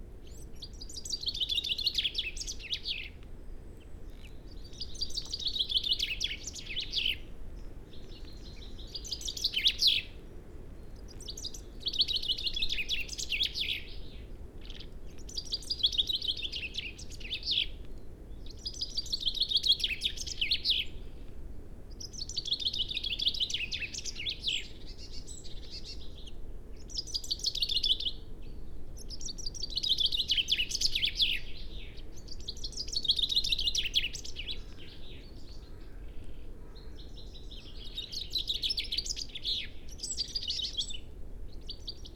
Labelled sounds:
Common Chaffinch (Fringilla coelebs)